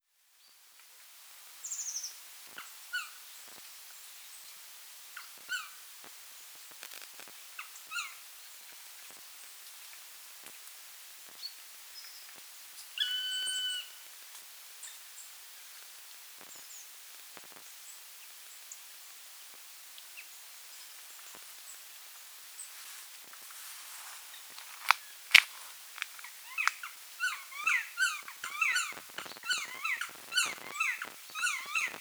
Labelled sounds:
Black Woodpecker (Dryocopus martius)
- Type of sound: begging call
- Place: Arrondissement de Verdun (near Belleville-sur-Meuse), Meuse, Grand Est, France
- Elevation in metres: 260
- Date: 2023-08-12 09:00